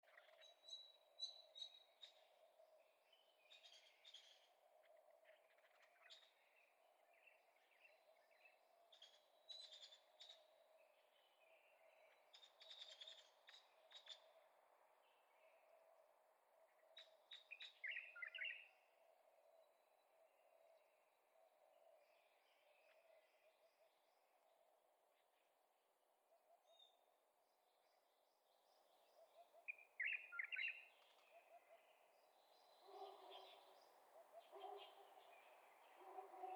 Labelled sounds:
Eurasian Hoopoe (Upupa epops)
- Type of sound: song
- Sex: male
- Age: adult
- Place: Outer Ring Forest Belt, Minhang, Shanghai, China
- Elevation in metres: 10
- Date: 2023-02-04 07:08